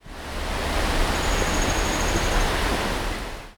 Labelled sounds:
Eurasian Wryneck (Jynx torquilla)
- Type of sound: begging call
- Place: Secymin, Middle Vistula River, Poland
- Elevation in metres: 70
- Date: 2019-07-05 12:00